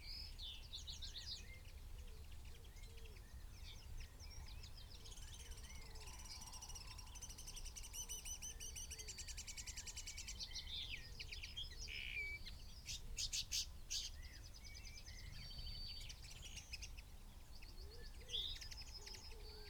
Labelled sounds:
Song Thrush (Turdus philomelos)
- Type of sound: song